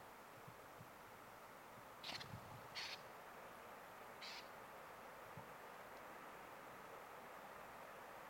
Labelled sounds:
Common Snipe (Gallinago gallinago)
- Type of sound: alarm call, flight call
- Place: Alvega (near Abrantes), Abrantes, Santarém, Portugal
- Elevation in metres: 30
- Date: 2022-04-03 20:30